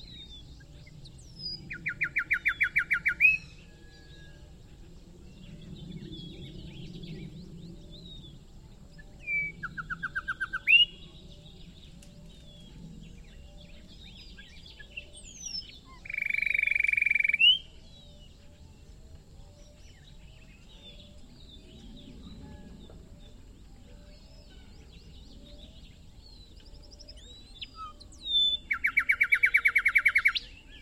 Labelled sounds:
Banded Wren (Thryophilus pleurostictus)
- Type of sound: song